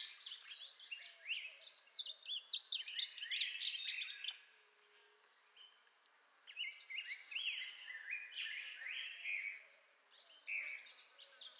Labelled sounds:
Yellow Grosbeak (Pheucticus chrysopeplus)